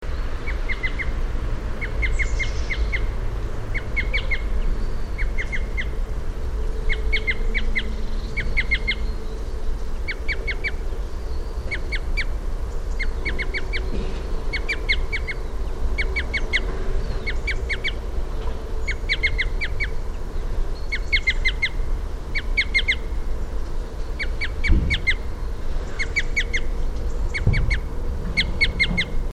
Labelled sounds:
Red Crossbill (Loxia curvirostra)
- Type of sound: call
- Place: Uckermark (near Lychen), Brandenburg, Germany
- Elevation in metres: 60
- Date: 2017-11-15 10:00